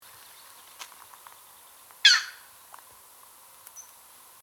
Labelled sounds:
Green Heron (Butorides virescens)
- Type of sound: call
- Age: adult
- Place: Imperial National Wildlife Refuge, Yuma County, Arizona, United States
- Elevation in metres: 60
- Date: 2021-04-14 08:30
- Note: About 20m away in tamarisk scrub mixed with mesquite and marsh